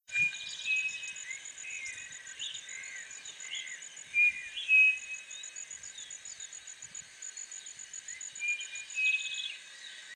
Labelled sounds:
Striped Cuckoo (Tapera naevia)
- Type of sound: song
- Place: Doutor Pedrinho, Doutor Pedrinho, Santa Catarina, Brazil
- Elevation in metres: 500
- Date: 2012-11-11 09:40